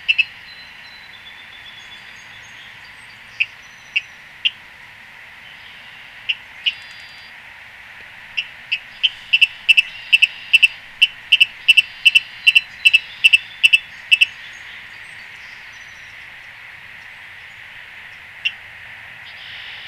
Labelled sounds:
Virginia Rail (Rallus limicola)
- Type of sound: song